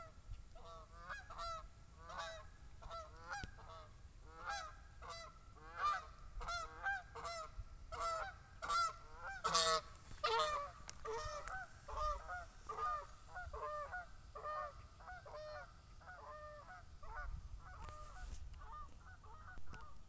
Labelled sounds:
Canada Goose (Branta canadensis)
- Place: Refuge faunique Marguerite-d'Youville, Châteauguay, Roussillon, Québec, Canada
- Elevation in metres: 20
- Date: 2022-09-29 12:00
- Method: in the hand